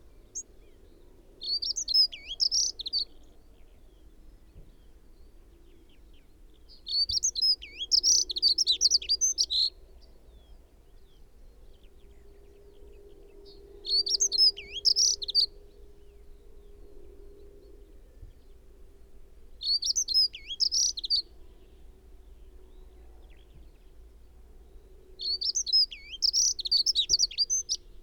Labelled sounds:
Dunnock (Prunella modularis)
- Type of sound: song